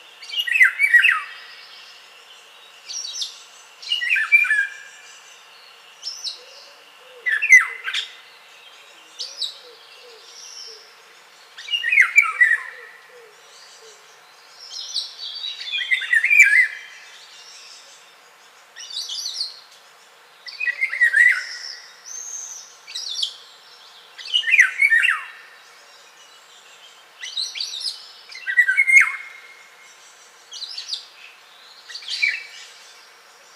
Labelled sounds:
Eurasian Golden Oriole (Oriolus oriolus)
- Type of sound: song